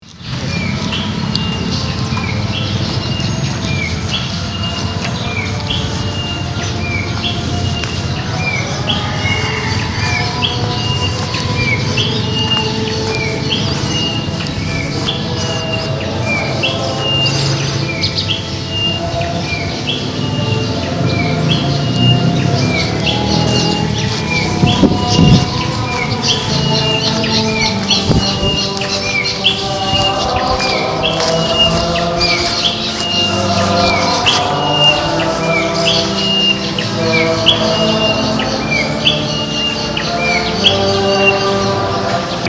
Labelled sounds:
Philippine Tailorbird (Orthotomus castaneiceps)
- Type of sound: song
- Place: Bacong, Negros Oriental, Central Visayas, Philippines
- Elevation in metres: 10
- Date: 2016-07-09 10:05
- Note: Song was coming from a tall, fruit tree growing within the compound of the parish church of Bacong